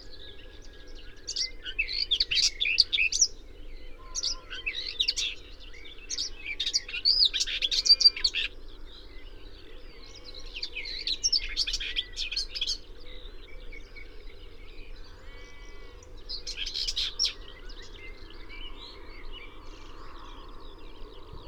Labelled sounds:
Common Whitethroat (Curruca communis)